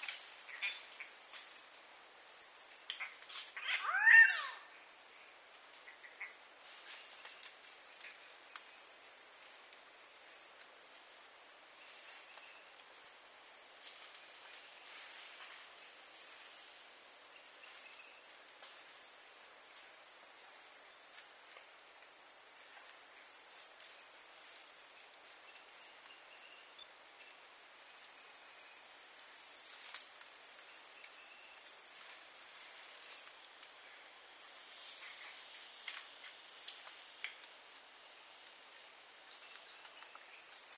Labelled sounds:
Guianan Cock-of-the-rock (Rupicola rupicola)
- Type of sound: call